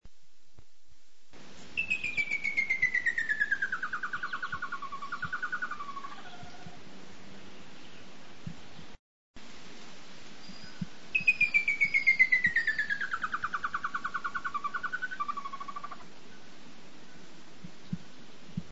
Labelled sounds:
Slaty Bristlefront (Merulaxis ater)
- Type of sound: song
- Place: Ubatuba, SP. Folha Seca., Brazil